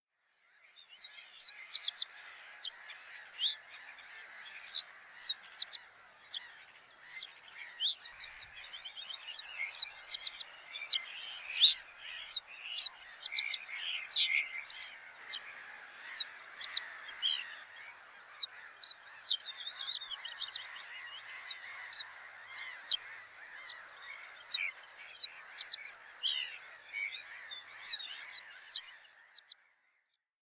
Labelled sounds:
Common Reed Bunting (Emberiza schoeniclus)
- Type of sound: song
- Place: Rieselfelder, Münster, Nordrhein-Westfalen, Germany
- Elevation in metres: 50
- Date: 2017-05-07 14:50